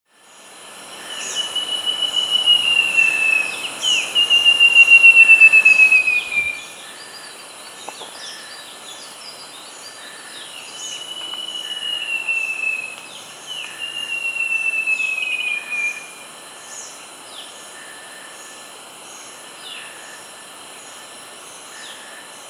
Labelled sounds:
Moustached Babbler (Malacopteron magnirostre)
- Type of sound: song
- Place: Kubah National Park, waterfall trail, Sarawak, Malaysia
- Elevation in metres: 280
- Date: 2018-06-23 15:30